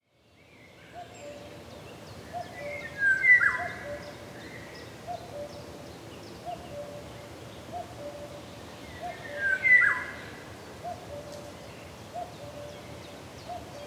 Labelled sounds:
Eurasian Golden Oriole (Oriolus oriolus)
- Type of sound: song
- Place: Naturpark Stromberg-Heuchelberg, Baden-Württemberg, Germany
- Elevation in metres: 280
- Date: 2017-05-22 16:18
- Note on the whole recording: Mixed forest, mainly deciduous trees. High-pass filter 75 Hz 48 dB